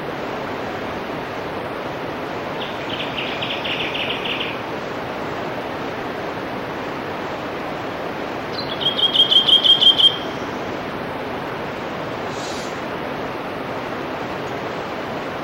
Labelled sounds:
Slaty Robin (Peneothello cyanus)
- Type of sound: song